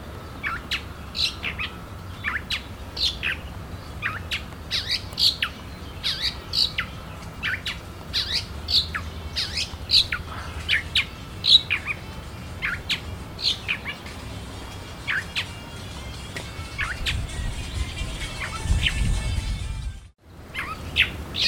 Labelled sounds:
San Cristobal Mockingbird (Mimus melanotis)
- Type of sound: song